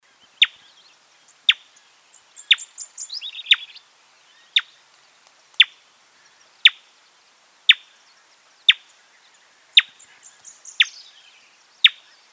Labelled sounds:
Grey Wren-Warbler (Calamonastes simplex)
- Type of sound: song
- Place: Samburu National Reserve, Samburu County, Kenya
- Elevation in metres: 950
- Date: 2018-11-18 08:15